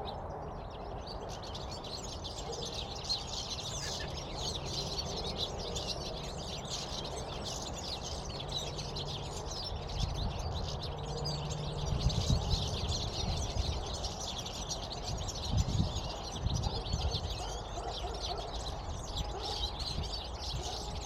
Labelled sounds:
European Goldfinch (Carduelis carduelis)
- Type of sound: song
- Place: Mykolaiv, Mykolaivs'kyi district, L'vivs'ka oblast, Ukraine
- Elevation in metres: 280
- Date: 2022-11-11 15:00